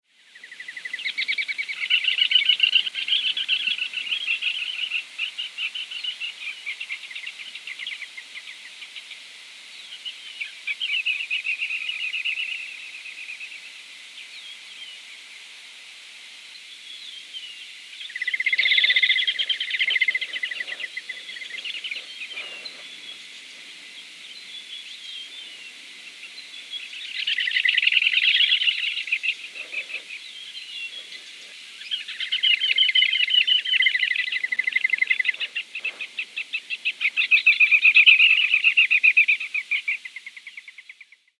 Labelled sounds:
Spike-heeled Lark (Chersomanes albofasciata)
- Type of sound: call
- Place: Ezemvelo NR Gauteng, South Africa
- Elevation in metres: 1300
- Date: 2015-12-14 11:30
- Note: A pair of birds, probably with a nest nearby in short, previously burnt grassland. Responding to playback with short, soft songs. Lots of wind noise and mic cable acting up, but best sections edited together here